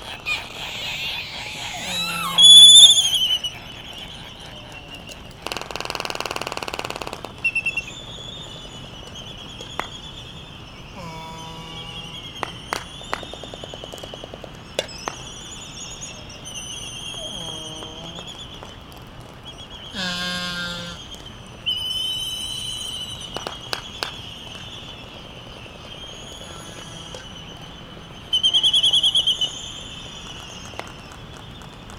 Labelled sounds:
Laysan Albatross (Phoebastria immutabilis)